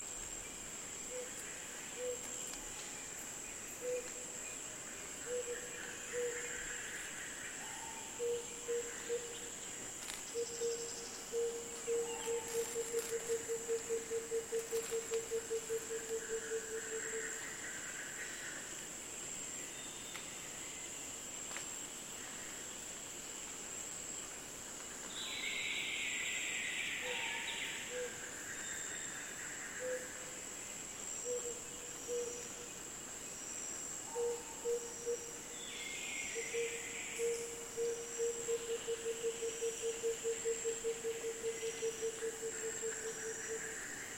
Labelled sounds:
Tambourine Dove (Turtur tympanistria)
- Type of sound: song
- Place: Parc National du Banco, Ivory Coast
- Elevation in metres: 30
- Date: 2016-12-19 10:30